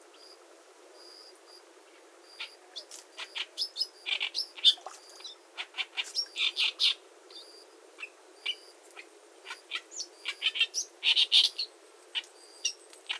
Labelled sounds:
Oriental Reed Warbler (Acrocephalus orientalis)
- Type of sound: song